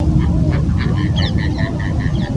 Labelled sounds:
Oriental Darter (Anhinga melanogaster)
- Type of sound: call
- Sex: female, male, uncertain
- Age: adult
- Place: Chauma Farah, Mathura, Uttar Pradesh, India
- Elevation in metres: 170
- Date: 2021-10-22 07:00